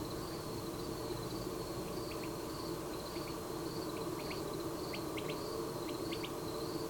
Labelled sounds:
Common Quail (Coturnix coturnix)
- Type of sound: flight call, nocturnal flight call
- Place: Coudray, Mayenne, Pays de la Loire, France
- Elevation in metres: 70
- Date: 2021-06-05 01:30